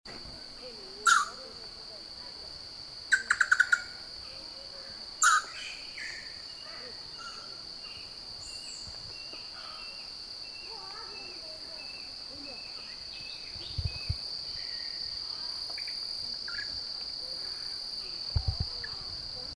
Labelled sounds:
Ornate Melidectes (Melidectes torquatus)
- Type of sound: song?
- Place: Kama Village nr Mt Hagen Enga province, Papua New Guinea
- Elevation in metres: 1500
- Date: 2009-08-07 07:30